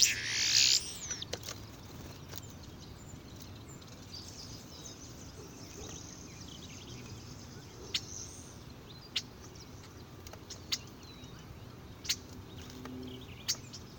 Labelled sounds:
Holub's Golden Weaver (Ploceus xanthops)
- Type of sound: call
- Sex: male
- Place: Tanglewood Nature Reserve, Durban Metro (near Pinetown), Durban Metro, KwaZulu-Natal, South Africa
- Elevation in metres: 400
- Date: 2018-08-25 08:00
- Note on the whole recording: No modification. Recorded adjacent to a small farm dam. Male bird in breeding plumage agitated and reacting to his reflection in a car wing mirror